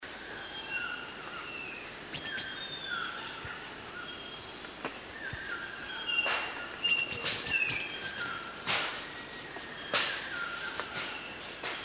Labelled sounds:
Band-tailed Barbthroat (Threnetes ruckeri)
- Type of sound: song
- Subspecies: ruckeri
- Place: Esmeraldas: Canandé, Ecuador
- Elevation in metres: 330
- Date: 2004-10-30 07:00